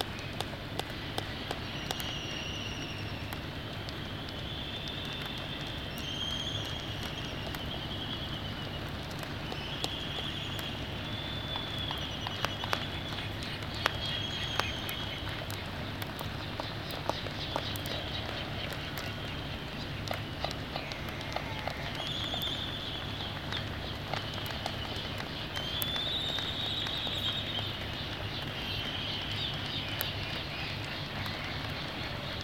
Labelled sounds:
Laysan Albatross (Phoebastria immutabilis)